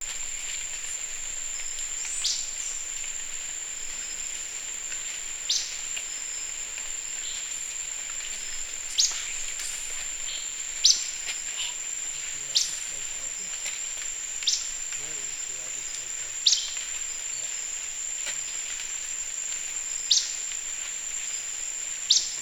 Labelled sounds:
Acadian Flycatcher (Empidonax virescens)
- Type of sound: call
- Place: Silanche Bird Sanctuary, Ecuador
- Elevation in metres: 400
- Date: 2023-11-14 09:07